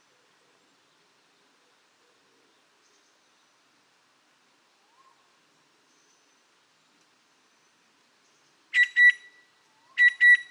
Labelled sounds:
Chestnut-winged Cuckoo (Clamator coromandus)